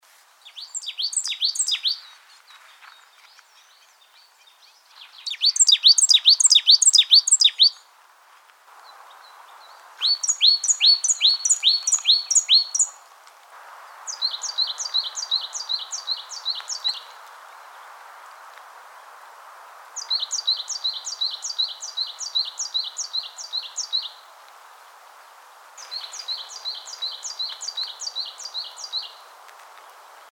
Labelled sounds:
Coal Tit (Periparus ater)
- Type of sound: song
- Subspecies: cypriotes
- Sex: male
- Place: Troodos Mountains, Cyprus
- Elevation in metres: 1200
- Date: 2022-04-23 13:00